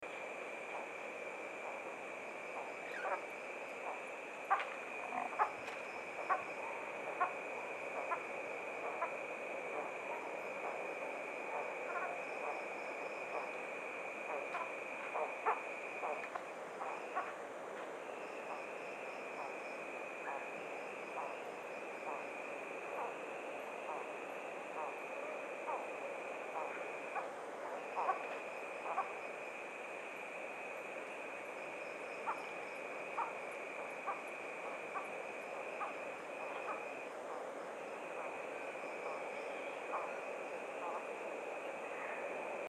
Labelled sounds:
Mentawai Scops Owl (Otus mentawi)
- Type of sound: call, pair
- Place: North Siberut, Kepulauan Mentawai, West Sumatra, Indonesia
- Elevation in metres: 50
- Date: 2019-08-26 00:44